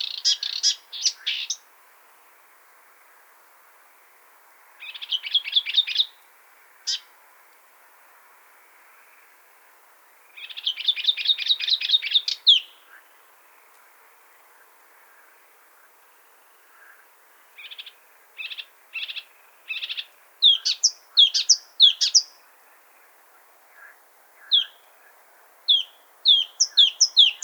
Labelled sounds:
Marsh Warbler (Acrocephalus palustris)